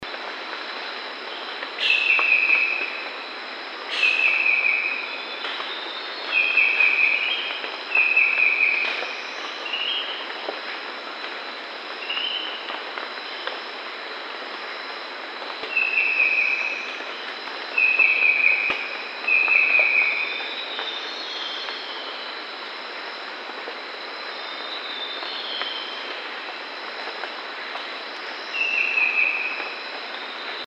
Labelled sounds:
Banded Bay Cuckoo (Cacomantis sonneratii)
- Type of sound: song
- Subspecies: fasciolatus
- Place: Kubah National Park, waterfall trail, Sarawak, Malaysia
- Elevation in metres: 340
- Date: 2014-02-17 10:02
- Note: Same bird as XC190001 in response to playback [filtered out high pitched insect noise]